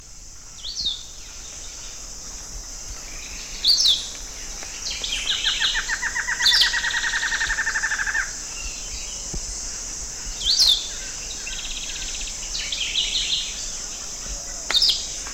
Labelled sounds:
Golden-fronted Greenlet (Pachysylvia aurantiifrons)
- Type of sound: song
- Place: Guataparo area, Carabobo, Venezuela
- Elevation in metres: 500
- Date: 1995-05-27 07:30
- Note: ID certainty 100%. (Archiv. tape 18 side A track 10 seq. A)